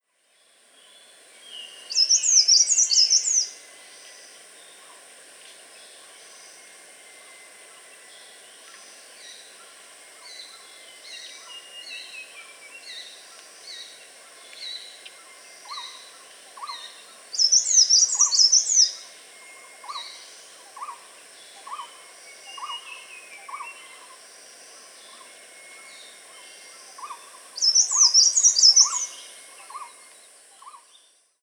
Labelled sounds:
Davison's Leaf Warbler (Phylloscopus intensior)
- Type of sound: song
- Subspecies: muleyitensis
- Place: Doi Lang West Slope, Doi Pha Hom Pok National Park, Fang, Chiang Mai, Thailand
- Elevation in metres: 1700
- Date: 2021-03-23 15:46